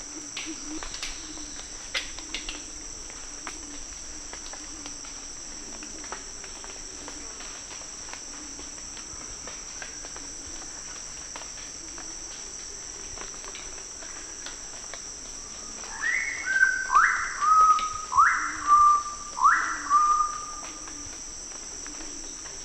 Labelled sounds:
Pale-billed Sicklebill (Drepanornis bruijnii)
- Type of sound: song